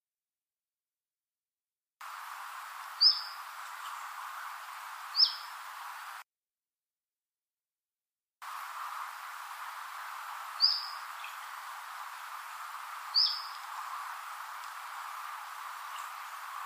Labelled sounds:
Common Chiffchaff (Phylloscopus collybita)
- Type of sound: call